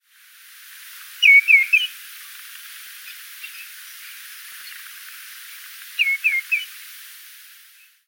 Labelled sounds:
Common Greenshank (Tringa nebularia)
- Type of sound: call
- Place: Vorarlberger Rheindelta, Austria
- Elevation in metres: 400
- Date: 2015-09-20 15:30